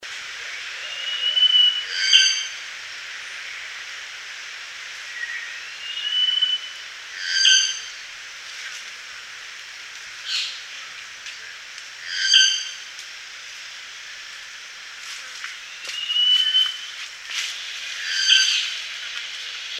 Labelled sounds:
Black-tailed Monarch (Symposiachrus verticalis)
- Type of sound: song
- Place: Pokili Reserve, New Britain, Bismarck Archipelago, Papua New Guinea
- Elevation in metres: 30
- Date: 2007-07-08 10:38